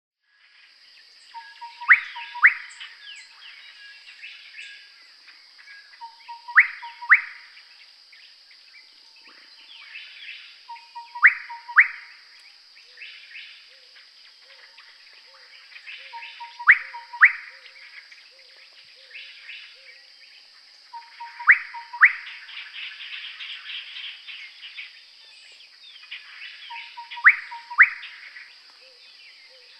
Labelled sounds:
Gorgeous Bushshrike (Telophorus viridis)
- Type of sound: song
- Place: Mavunda forest north of Nyundu, North-western province, Zambia
- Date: 2019-09-24 07:00